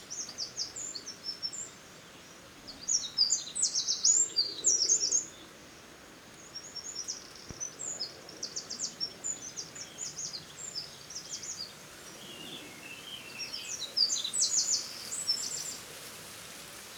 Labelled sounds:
Eurasian Wren (Troglodytes troglodytes)
- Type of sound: song